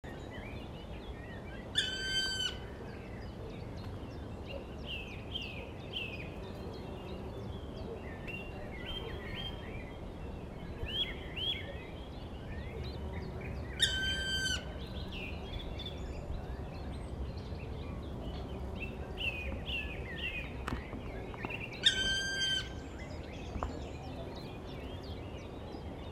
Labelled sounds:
Black Woodpecker (Dryocopus martius)
- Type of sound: call
- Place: Mykolaivs'kyi district, Lviv Oblast, Ukraine
- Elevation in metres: 340
- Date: 2017-05-18 19:30